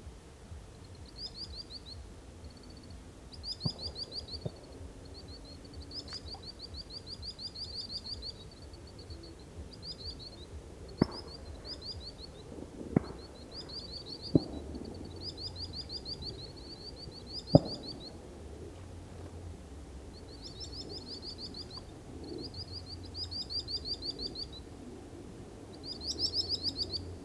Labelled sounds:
Common Sandpiper (Actitis hypoleucos)
- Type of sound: call